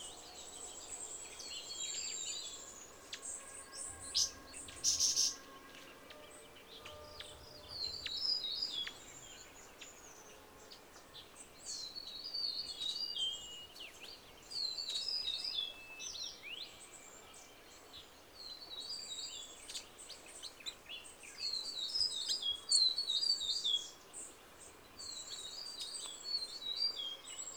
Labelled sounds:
Huet's Fulvetta (Alcippe hueti)